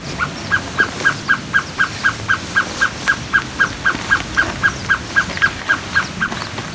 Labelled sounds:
Blackish Tapaculo (Scytalopus latrans)
- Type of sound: song
- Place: Reserva Yanacocha, Volcan Pichincha, Pichincha, Ecuador
- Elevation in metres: 3500
- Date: 2019-01-13 09:00
- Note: A pair had just mated in a small hole in the bank. Both birds flew out and this one started singing in the rain